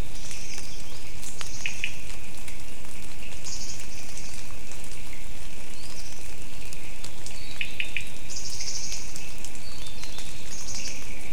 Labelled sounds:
Black-and-orange Flycatcher (Ficedula nigrorufa)
- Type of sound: call